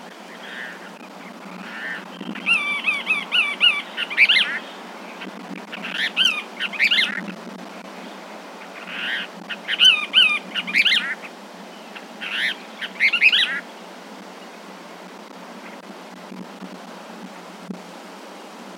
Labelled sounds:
Cassin's Kingbird (Tyrannus vociferans)
- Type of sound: song